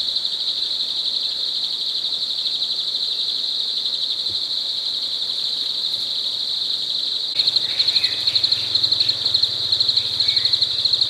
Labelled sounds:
Tanzanian Illadopsis (Illadopsis distans)